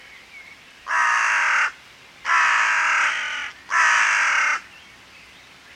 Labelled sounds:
Carrion Crow (Corvus corone)
- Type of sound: call
- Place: Le Val-Saint-Père, Manche, Normandie, France
- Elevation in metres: 10
- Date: 2022-06-10 05:30